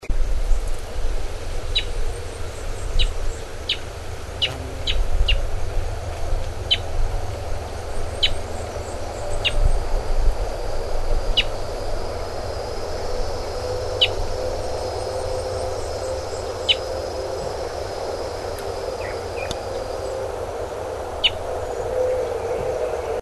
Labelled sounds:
Brazilian Tanager (Ramphocelus bresilia)
- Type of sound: call
- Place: marsh 10 km W of Angra dos Reis, SW Rio de Janeiro, Brazil
- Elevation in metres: 0
- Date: 1998-12-19 14:23